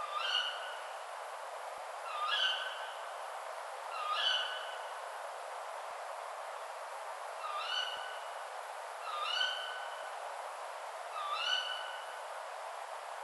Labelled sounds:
Tawny Owl (Strix aluco)
- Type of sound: call